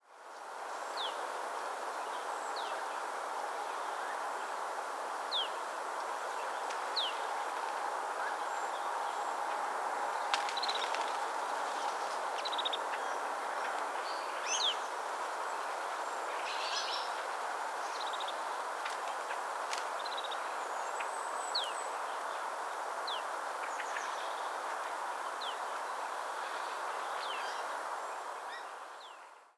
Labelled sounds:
Snow Bunting (Plectrophenax nivalis)
- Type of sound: flight call
- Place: Viikki-Vanhankaupunginlahti, Helsinki, Uusimaa, Finland
- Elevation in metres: 0
- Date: 2021-10-30 08:40